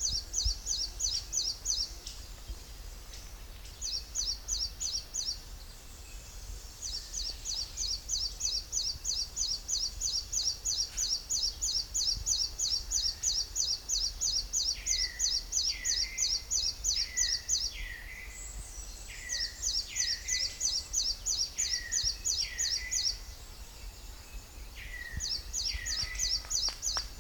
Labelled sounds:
Sao Tome Prinia (Prinia molleri)
- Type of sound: song